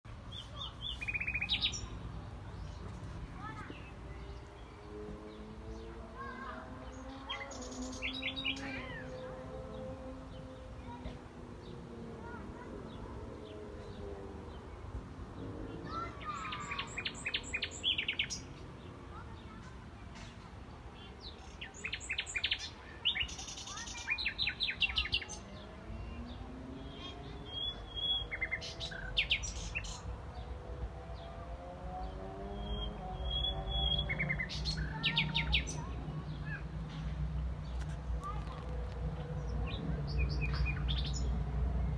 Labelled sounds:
Common Nightingale (Luscinia megarhynchos)
- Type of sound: call, song
- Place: Savio Di Ravenna (near Savio), Provincia di Ravenna, Emilia-Romagna, Italy
- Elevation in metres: 0
- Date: 2019-05-03 10:30
- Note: I heard the sound also during night